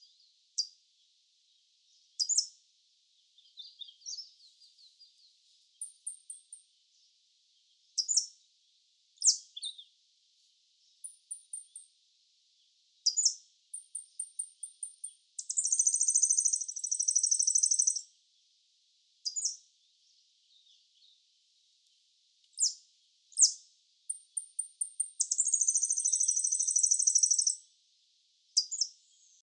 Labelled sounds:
Gansu Leaf Warbler (Phylloscopus kansuensis)
- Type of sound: song